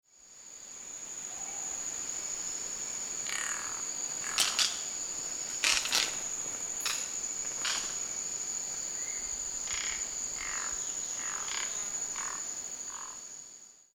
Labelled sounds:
Guianan Toucanet (Selenidera piperivora)
- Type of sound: bill noise
- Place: Mont Itoupé, French Guiana
- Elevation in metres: 850
- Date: 2010-10-03
- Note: 2 males displaying and fighting